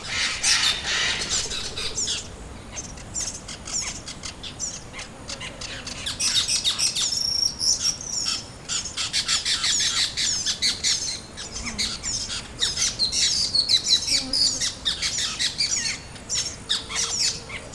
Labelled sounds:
Metallic Starling (Aplonis metallica)